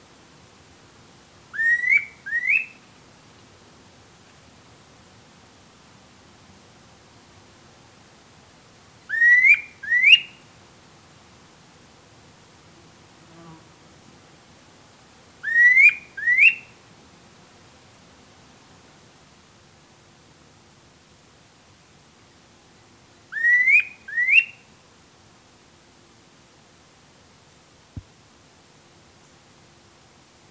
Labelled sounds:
Santa Marta Antpitta (Grallaria bangsi)
- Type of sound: song